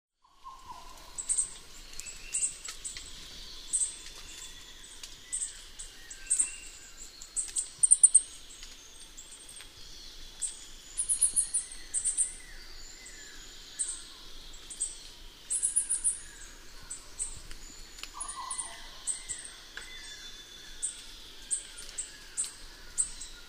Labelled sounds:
White-throated Oxylabes (Oxylabes madagascariensis)
- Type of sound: call
- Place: Andasibe-Mantadia National Park, Toamasina, Madagascar
- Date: 2012-10-25 08:00